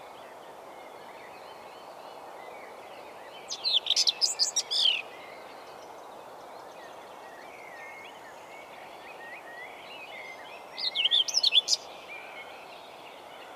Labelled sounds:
Common Whitethroat (Curruca communis)